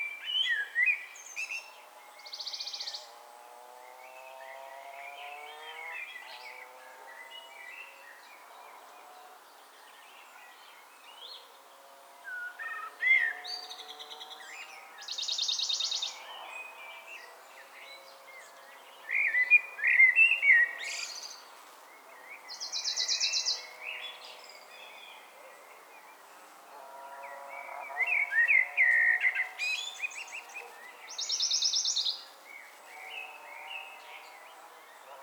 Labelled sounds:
Common Blackbird (Turdus merula)
- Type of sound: song